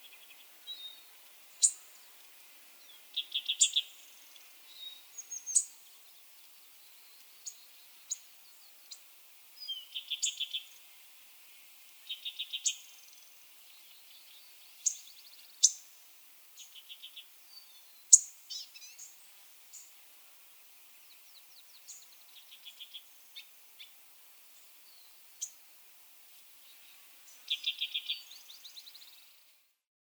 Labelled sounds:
Virginia's Warbler (Leiothlypis virginiae)
- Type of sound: call